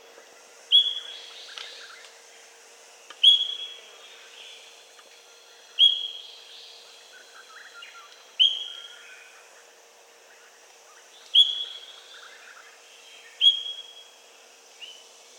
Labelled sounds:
Purple-headed Starling (Hylopsar purpureiceps)
- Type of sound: call
- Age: adult
- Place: Bomassa research camp. WCS headquarters for Nouabalé-Ndoki National Park, Congo (Brazzaville)
- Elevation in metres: 360
- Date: 1994-05-14 14:14
- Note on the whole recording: Loud calls seen to be made by the bird at the beginning. They flew away from me in the forest, where I recorded from the same direction the chatter like calls, that I assume are also by this species